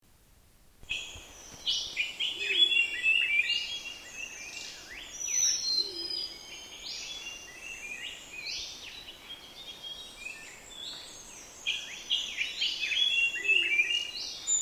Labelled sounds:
Visayan Bulbul (Hypsipetes guimarasensis)
- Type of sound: song
- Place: Negros; Patag, Philippines
- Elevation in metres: 840
- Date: 2010-05-14
- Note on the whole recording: Previously published on AVoCet as AV10790. Certainty: 100%. ID determined by: not specifically indicated; recordist normally sees birds recorded and indicates if any question. GPS: recordist's estimate